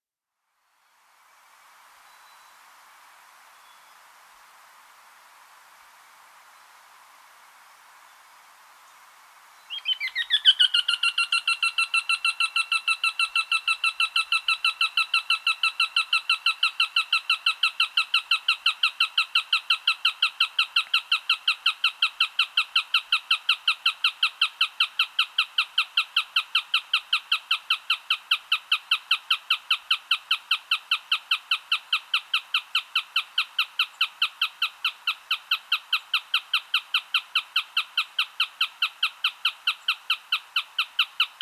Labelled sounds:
White-crowned Tapaculo (Scytalopus atratus)
- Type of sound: song
- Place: Manu Andean Slope, Cuzco 1000 -, Peru
- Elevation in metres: 3500
- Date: 2009-07-31 09:00